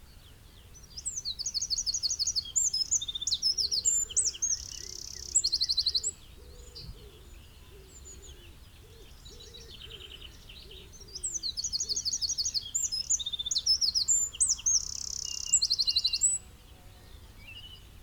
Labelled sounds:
Eurasian Wren (Troglodytes troglodytes)
- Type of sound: song